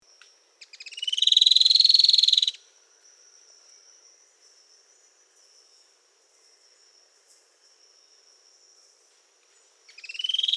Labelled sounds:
Rufous-tailed Xenops (Microxenops milleri)
- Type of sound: song
- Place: Cristalino Jungle Lodge, MT, Brazil
- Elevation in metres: 250
- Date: 2009-10-18 06:30